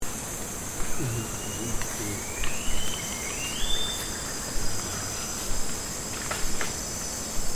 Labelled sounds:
Fraser's Rufous Thrush (Stizorhina fraseri)
- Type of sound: flight call, song
- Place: Lobeke National park, trail to gran savana, second point of recording., Cameroon
- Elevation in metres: 460
- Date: 2019-03-14 10:00